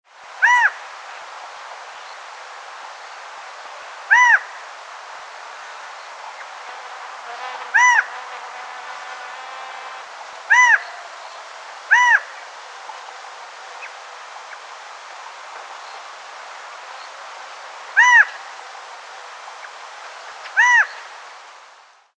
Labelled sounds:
California Quail (Callipepla californica)
- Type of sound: song
- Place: Ruta a Farallones, Region Metropolitana, Chile
- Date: 1999-11-21